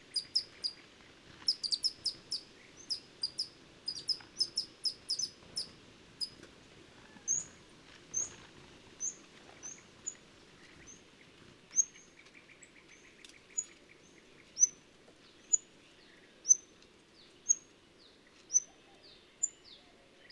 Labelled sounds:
Blue-throated Mountaingem (Lampornis clemenciae)